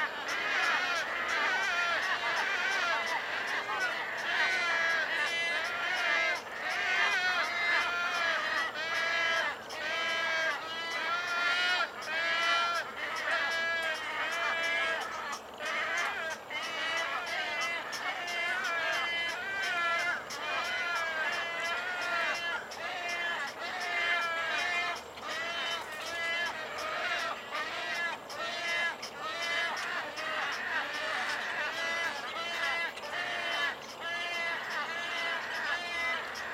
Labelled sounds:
Wood Stork (Mycteria americana)
- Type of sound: begging call